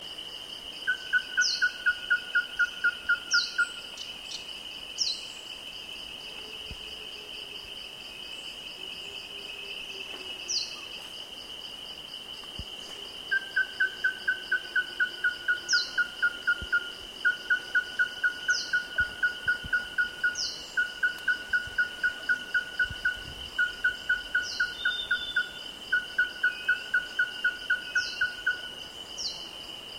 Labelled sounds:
Yellow-throated Tinkerbird (Pogoniulus subsulphureus)
- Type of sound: song
- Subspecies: chrysopygus
- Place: Parc National d'Azagny, Ivory Coast
- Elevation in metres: 10
- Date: 2016-07-05 11:00
- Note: Short + long sequence